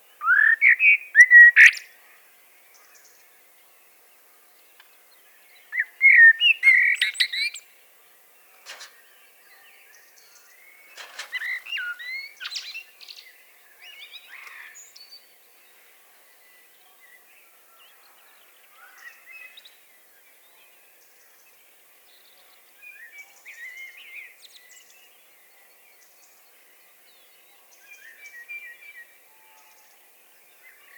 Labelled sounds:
Common Blackbird (Turdus merula)